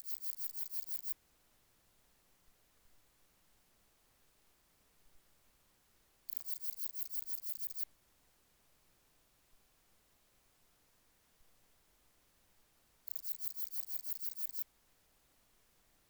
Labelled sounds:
Akarnanika Greek Bush-cricket (Parnassiana nigromarginata)
- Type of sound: calling song